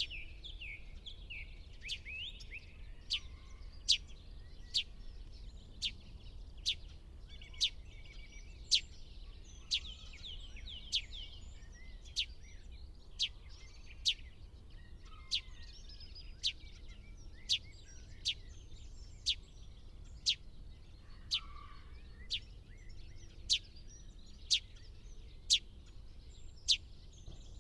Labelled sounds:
Eurasian Tree Sparrow (Passer montanus)
- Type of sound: call